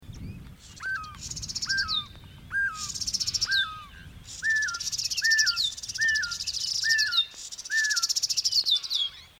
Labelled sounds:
Bare-eyed Thrush (Turdus tephronotus)
- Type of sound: song
- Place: Tsavo West National Park, Kenya
- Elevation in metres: 650
- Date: 2017-04-03 09:30